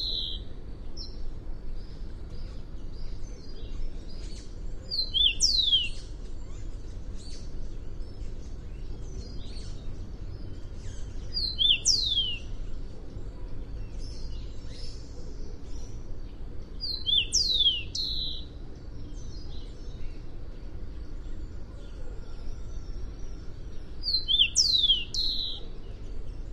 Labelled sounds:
Rufous-collared Sparrow (Zonotrichia capensis)
- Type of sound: song